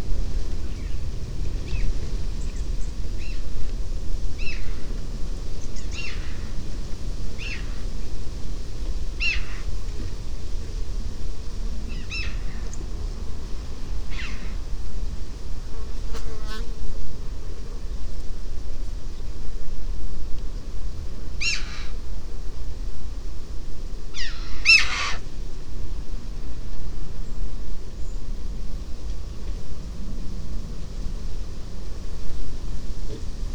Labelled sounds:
Red-billed Chough (Pyrrhocorax pyrrhocorax)
- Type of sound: flight call
- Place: Inishbofin, Galway, Ireland
- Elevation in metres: 10
- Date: 2022-10-08 10:00